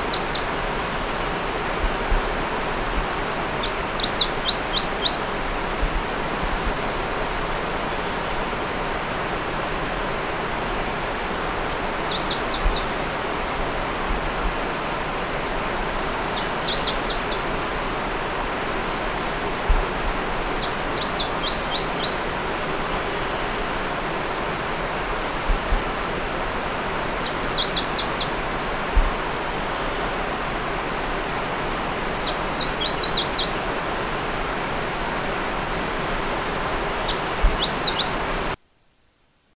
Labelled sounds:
Green-crowned Warbler (Phylloscopus burkii)
- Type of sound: song